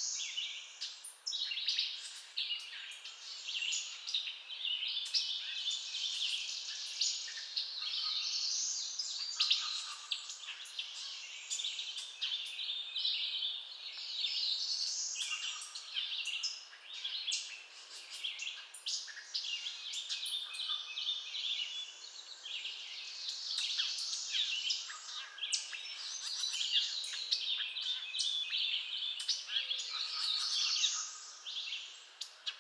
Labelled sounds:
White-eyed Vireo (Vireo griseus)
- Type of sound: song